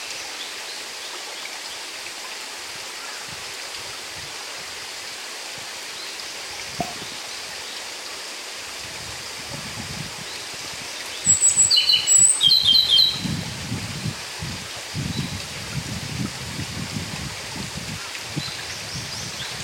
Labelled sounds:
Okinawa Robin (Larvivora namiyei)